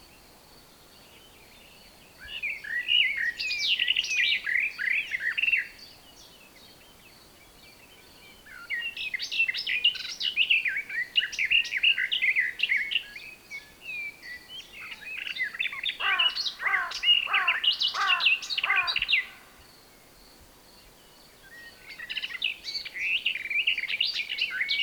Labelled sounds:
Garden Warbler (Sylvia borin)
- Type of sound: song